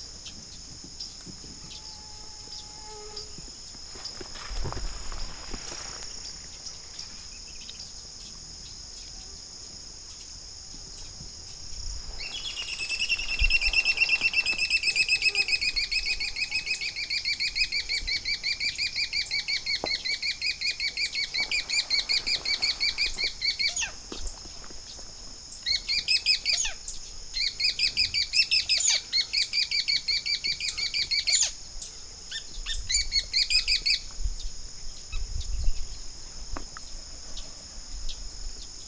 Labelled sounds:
Loggerhead Kingbird (Tyrannus caudifasciatus)
- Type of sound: alarm call